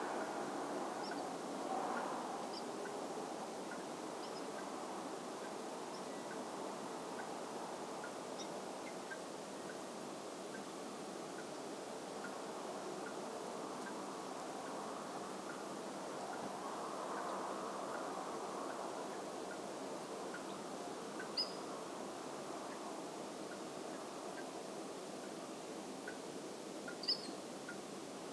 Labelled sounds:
Eurasian Coot (Fulica atra)
- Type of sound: call, flight call, nocturnal flight call
- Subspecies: atra
- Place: Knott End-on-Sea, Fylde, Lancashire, England, United Kingdom
- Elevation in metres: 0
- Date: 2019-02-25 22:56